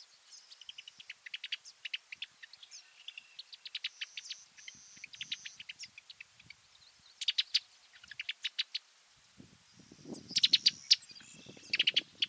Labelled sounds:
Sedge Wren (Cistothorus stellaris)
- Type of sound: call